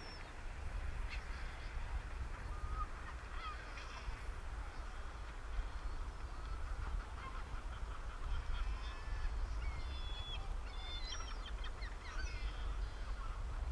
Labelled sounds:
Caspian Gull (Larus cachinnans)